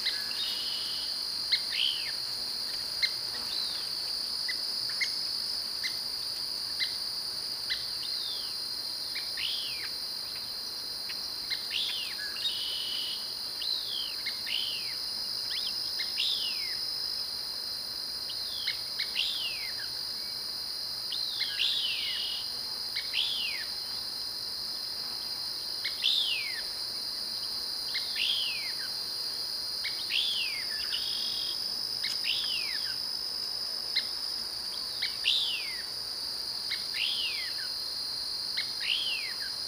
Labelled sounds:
Couch's Kingbird (Tyrannus couchii)
- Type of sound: song